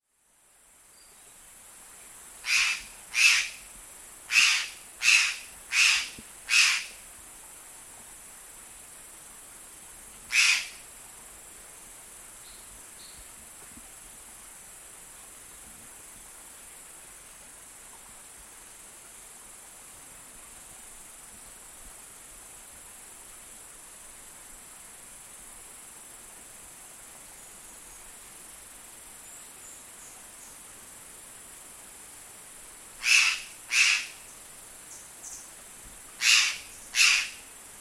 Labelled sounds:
White-throated Magpie-Jay (Calocitta formosa)
- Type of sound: call
- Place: Grounds of Los Tarrales, Guatemala
- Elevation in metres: 750
- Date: 2018-07-26 05:30
- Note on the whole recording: Group calls at dawn as small group leave roost along La Rinconada trail